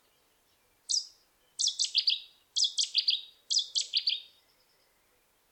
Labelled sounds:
Cetti's Warbler (Cettia cetti)
- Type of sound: song
- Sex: male
- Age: adult
- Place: Port-le-Grand, Somme, Hauts-de-France, France
- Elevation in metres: 10
- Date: 2020-04-08 21:34
- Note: An other song, maybe from the same individual (see XC596572)